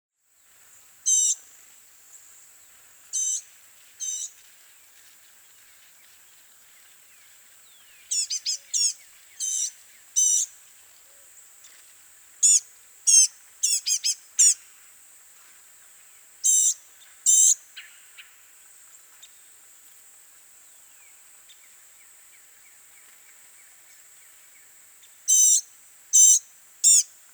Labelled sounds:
Blue-grey Gnatcatcher (Polioptila caerulea)
- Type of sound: call, song
- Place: Tosohatchee Wildlife Management Area, Orange County, Florida, United States
- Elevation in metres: 10
- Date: 2014-03-04 11:10